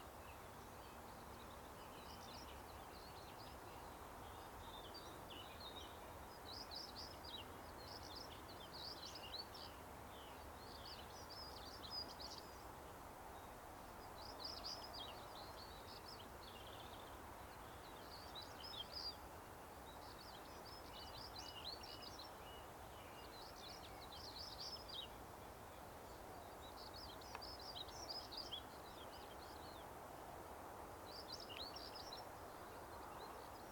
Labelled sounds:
European Stonechat (Saxicola rubicola)
- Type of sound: song